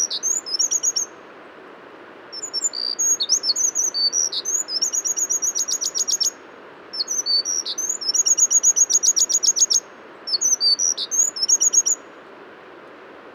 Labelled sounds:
Plumbeous Water Redstart (Phoenicurus fuliginosus)
- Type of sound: song